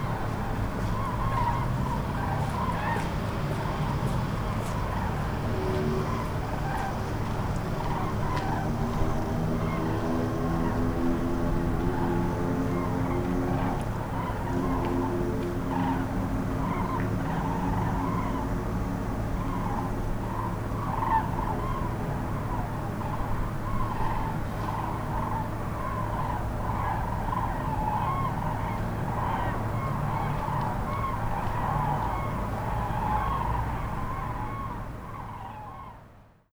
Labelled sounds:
Common Crane (Grus grus)
- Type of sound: flight call